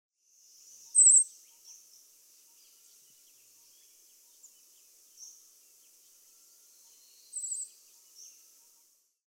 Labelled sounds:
Grey-winged Blackbird (Turdus boulboul)
- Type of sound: call
- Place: Eagle Nest, Lama camp area, Arrunachal Pradesh, India
- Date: 2018-03-30 09:00
- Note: High-pitched call of a single bird perched high in a tree